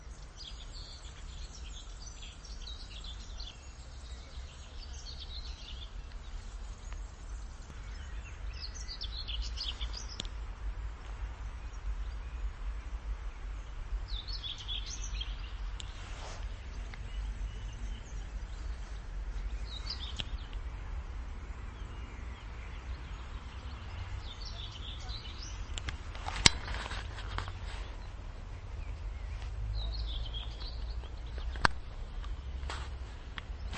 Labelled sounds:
Common Whitethroat (Curruca communis)
- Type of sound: song
- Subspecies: communis
- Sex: male
- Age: adult
- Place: Gmina Kęty (near Kęty), Powiat oświęcimski, Małopolskie, Poland
- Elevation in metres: 280
- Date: 2021-05-24 19:15
- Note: bushes near the canal in a city